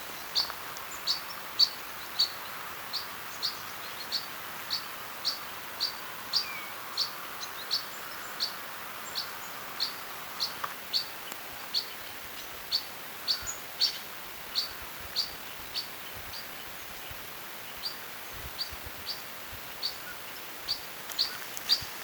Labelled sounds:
European Pied Flycatcher (Ficedula hypoleuca)
- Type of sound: alarm call, call
- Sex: female
- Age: adult
- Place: Chassey, Côte-d'Or, Bourgogne-Franche-Comté, France
- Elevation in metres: 320
- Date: 2023-08-26 15:30
- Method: in the hand